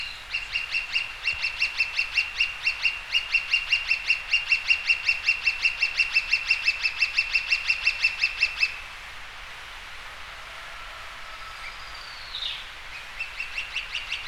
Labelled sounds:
Planalto Woodcreeper (Dendrocolaptes platyrostris)